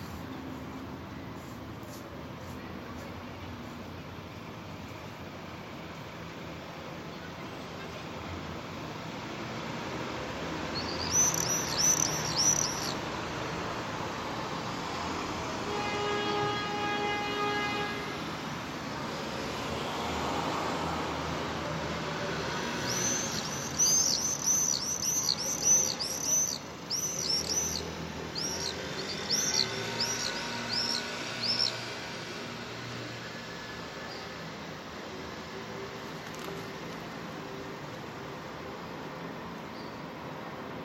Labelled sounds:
Common Swift (Apus apus)
- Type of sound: duet